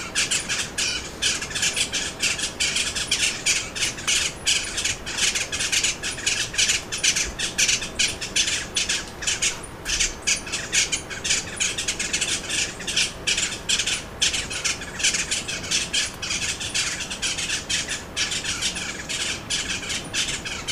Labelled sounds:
Rufous Wren (Cinnycerthia unirufa)
- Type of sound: song